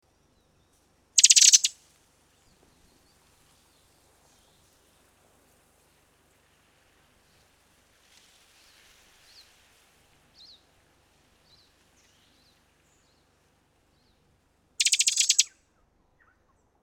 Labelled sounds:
New Caledonian Thicketbird (Cincloramphus mariae)
- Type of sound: call
- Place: Col des Rousettes, France
- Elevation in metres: 400
- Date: 2015-12-19 11:45
- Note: calls from the same pair as in XC311919